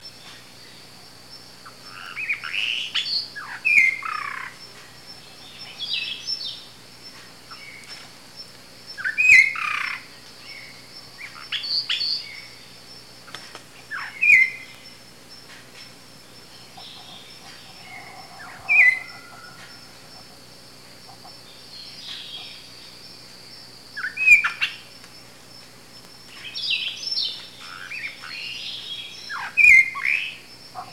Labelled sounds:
Blue Mockingbird (Melanotis caerulescens)
- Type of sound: song
- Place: Rancho El Cielo, Tamaulipas 1000 -, Mexico
- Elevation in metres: 1500
- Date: 2000-06-04 10:00